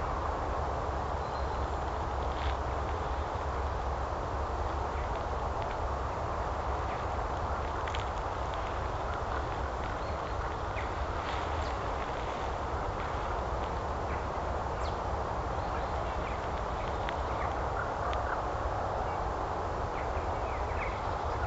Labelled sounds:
Marsh Tit (Poecile palustris)
- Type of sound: call